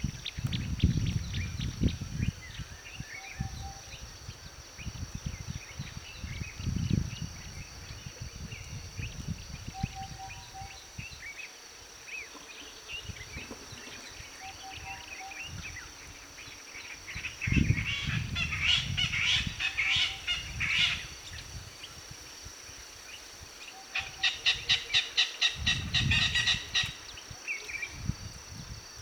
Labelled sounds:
Scaly Spurfowl (Pternistis squamatus)
- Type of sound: call